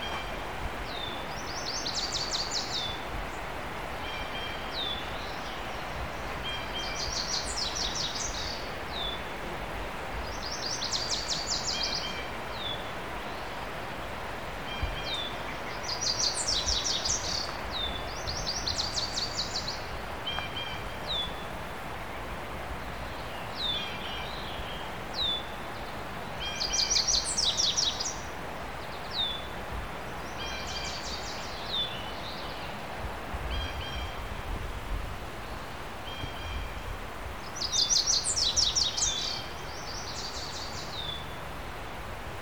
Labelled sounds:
Lazuli Bunting (Passerina amoena)
- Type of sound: song
- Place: Sylvan Dale Guest Ranch, Larimer County, Colorado, United States
- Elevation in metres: 1600
- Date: 2016-07-08 09:59
- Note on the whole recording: These two Lazuli Buntings were singing about their territory from the top of different spindly Cottonwood Trees. These tree were about 20 feet apart. You can also hear a Blue Jay with Reent Reent and a western Warbling Vireo